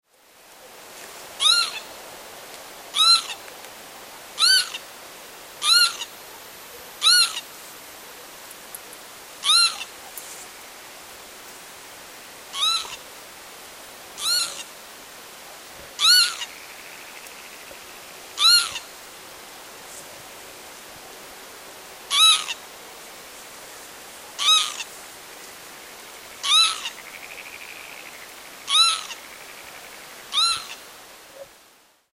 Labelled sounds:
Northern Lapwing (Vanellus vanellus)
- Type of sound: alarm call
- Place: Całowanie Peatland, Mazowieckie, Poland
- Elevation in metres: 150
- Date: 2009-06-05 22:00